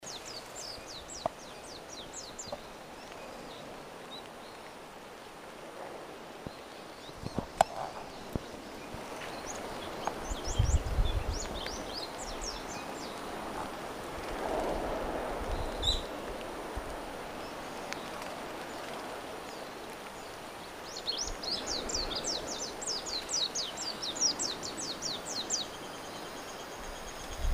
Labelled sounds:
Lowland White-eye (Zosterops meyeni)
- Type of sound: call
- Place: Lanyu Island, Taiwan
- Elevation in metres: 35
- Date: 2009-04-21 15:00
- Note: identity of subspecies on Lanyu is apparently not certain